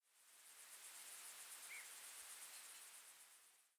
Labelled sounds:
Little Bittern (Ixobrychus minutus)
- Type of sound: flight call
- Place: Gmina Ustrzyki Dolne (near Brzegi Dolne), bieszczadzki, Województwo podkarpackie, Poland
- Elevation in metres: 440
- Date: 2019-08-03 22:56